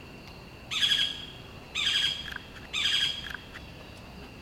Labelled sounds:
Velasquez's Woodpecker (Melanerpes santacruzi)
- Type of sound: call
- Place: Reserva del Merendón, Sendero de la Coca Cola. San Pedro Sula, Cortés, Honduras
- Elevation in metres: 360
- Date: 2014-05-01 10:00
- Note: Nota: Según la nomenclatura de la AOU la especie es Melanerpes aurifrons